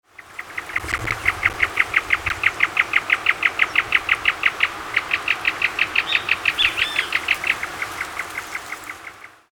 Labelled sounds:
Serra Antwren (Formicivora serrana)
- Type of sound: canto
- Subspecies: littoralis
- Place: Pontal do Atalaia, Brazil
- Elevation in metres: 130
- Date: 2018-04-15 14:40